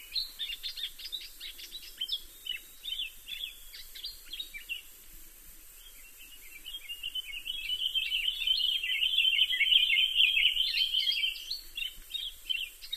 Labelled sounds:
Grey Longbill (Macrosphenus concolor)
- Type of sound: song